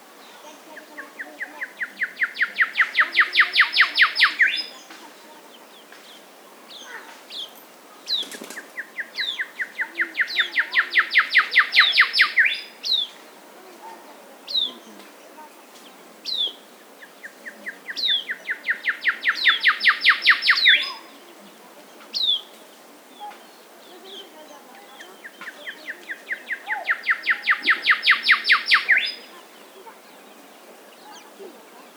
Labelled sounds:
Yellow-throated Whistler (Pachycephala macrorhyncha)
- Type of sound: song